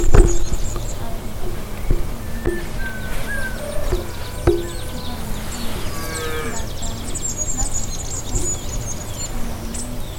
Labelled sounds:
Chestnut-crowned Antpitta (Grallaria ruficapilla)
- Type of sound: song
- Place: Vereda Frailejonal, La Calera, Cundinamarca, Colombia
- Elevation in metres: 3100
- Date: 2016-08-01 06:00
- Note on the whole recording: One individual heard on forest edge above ground. Recording distance was probably 15 meters